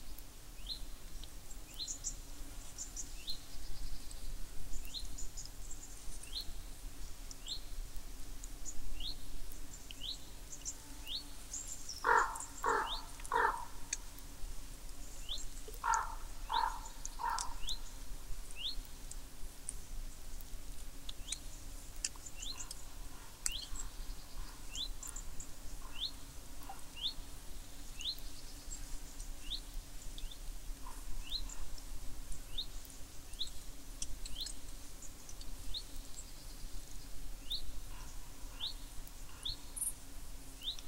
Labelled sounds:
Northern Raven (Corvus corax)
- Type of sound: call